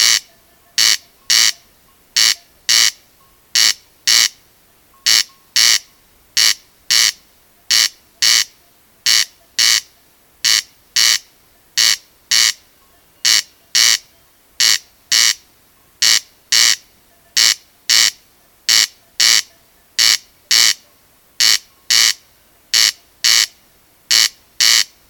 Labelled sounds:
Corn Crake (Crex crex)
- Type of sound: song